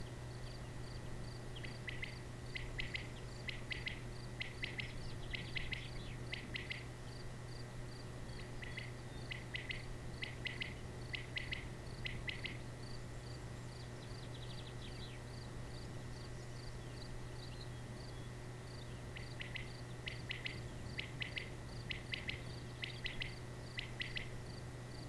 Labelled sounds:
Common Quail (Coturnix coturnix)
- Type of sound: call
- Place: Donske, Ukraine
- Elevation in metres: 280
- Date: 2020-06-14 07:30